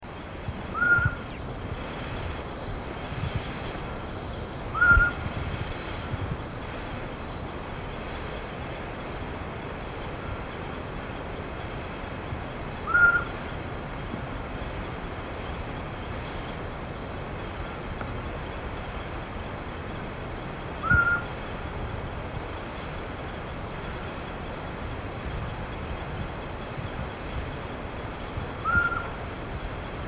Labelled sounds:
Sulawesi Scops Owl (Otus manadensis)
- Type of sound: song
- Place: Toraut, Sulawesi, Indonesia
- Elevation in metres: 210